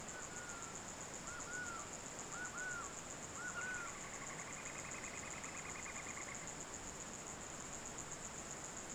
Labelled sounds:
Lineated Woodpecker (Dryocopus lineatus)
- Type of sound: song
- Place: Manu, Manu, Madre de Dios, Peru
- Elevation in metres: 340
- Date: 2017-10-23 11:00